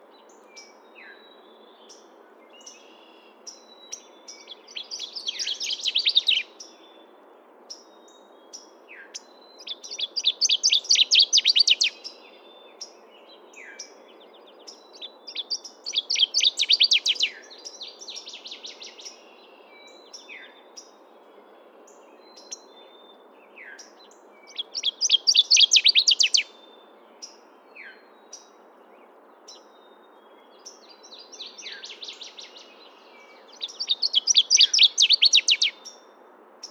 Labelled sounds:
Northern Waterthrush (Parkesia noveboracensis)